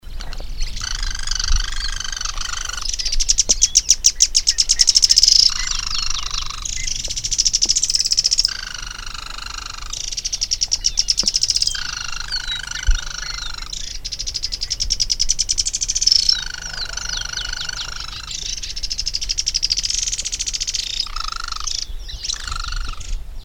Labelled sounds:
Straight-billed Reedhaunter (Limnoctites rectirostris)
- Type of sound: song
- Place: Coxilha Rica (Vigia), Lages, Santa Catarina, Brazil
- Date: 2006-12-09
- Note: cut from a >3min response to playback